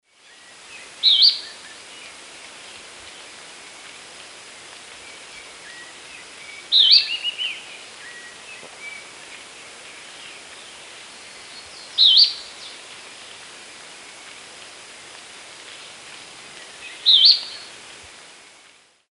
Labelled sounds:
Greenish Elaenia (Myiopagis viridicata)
- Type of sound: song
- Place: PN Iguazu, Misiones, Argentina
- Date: 1994-10-13